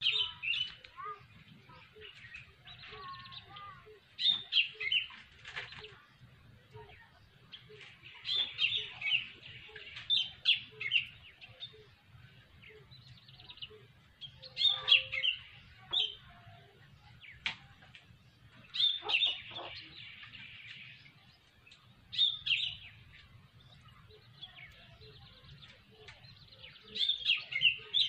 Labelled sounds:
Fork-tailed Drongo (Dicrurus adsimilis)
- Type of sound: song
- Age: adult
- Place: Mandegee farm, oloitoktok, Kenya
- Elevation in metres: 1500
- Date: 2021-02-24 7:32